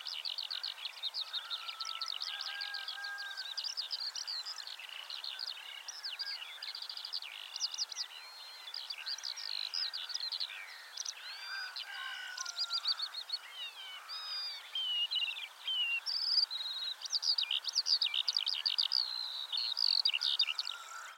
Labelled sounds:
Eurasian Skylark (Alauda arvensis)
- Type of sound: song